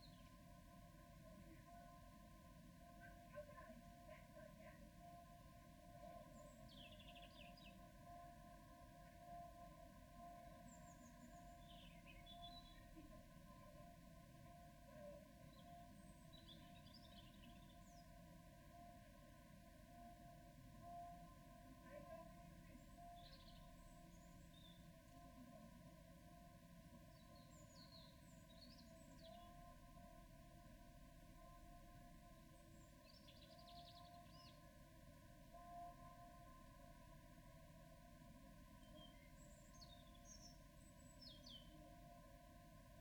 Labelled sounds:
Common Blackbird (Turdus merula)